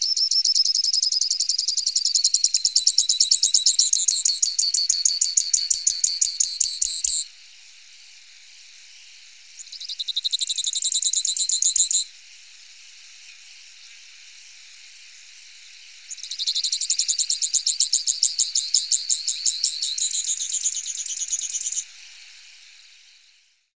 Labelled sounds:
Grassland Yellow Finch (Sicalis luteola)
- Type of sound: song